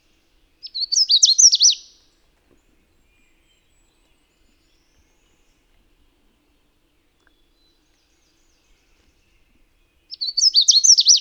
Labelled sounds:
Canada Warbler (Cardellina canadensis)
- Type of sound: song
- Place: Stone Chimney, Brule River State Forest, Douglas County, WIsconsin., United States
- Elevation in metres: 300
- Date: 2012-06-07 06:00